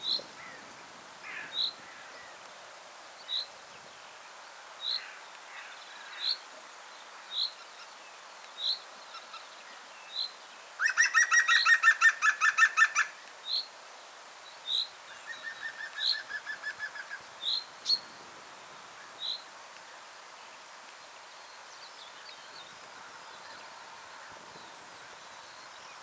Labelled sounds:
European Green Woodpecker (Picus viridis)
- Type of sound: song